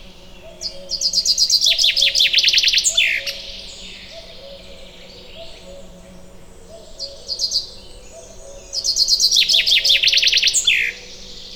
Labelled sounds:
Common Chaffinch (Fringilla coelebs)
- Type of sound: song